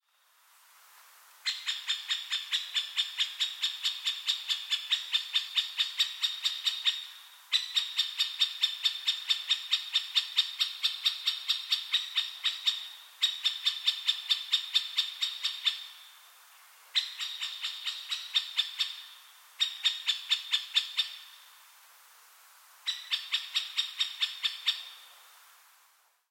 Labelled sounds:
Middle Spotted Woodpecker (Dendrocoptes medius)
- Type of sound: alarm call
- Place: Oploo, Sint Anthonis, North Brabant, Netherlands
- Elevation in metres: 30
- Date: 2014-01-24 16:00
- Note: Two birds, male and female. Reacting on playing very short a tape